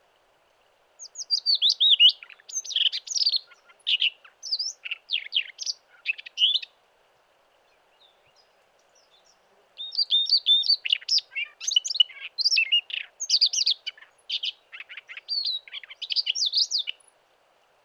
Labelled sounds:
Siberian Rubythroat (Calliope calliope)
- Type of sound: song